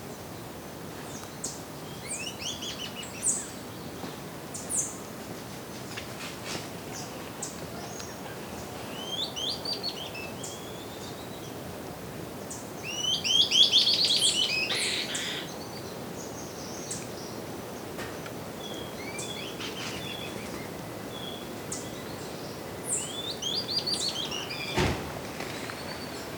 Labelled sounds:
Bicolored Antbird (Gymnopithys bicolor)
- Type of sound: call